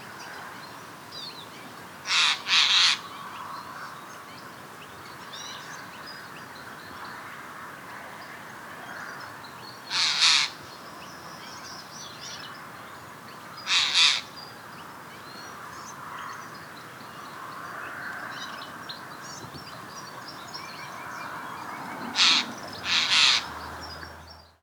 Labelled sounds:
Eurasian Jay (Garrulus glandarius)
- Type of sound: call